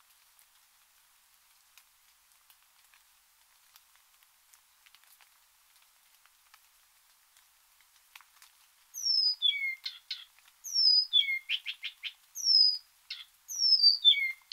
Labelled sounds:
Blyth's Reed Warbler (Acrocephalus dumetorum)